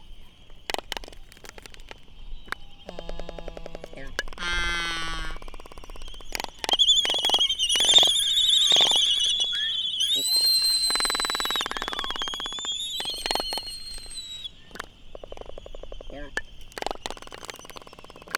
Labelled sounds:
Laysan Albatross (Phoebastria immutabilis)
- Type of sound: call